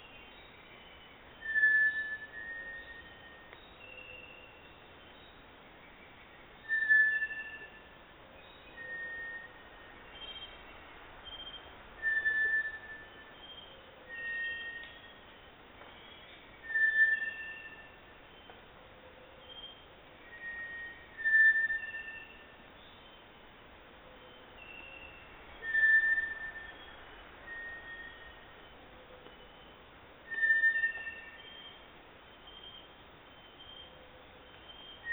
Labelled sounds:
Cinereous Tinamou (Crypturellus cinereus)
- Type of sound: song